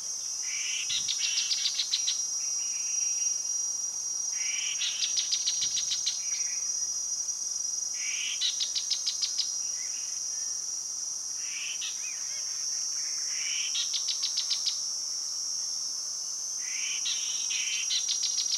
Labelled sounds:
Chestnut-capped Babbler (Timalia pileata)
- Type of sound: call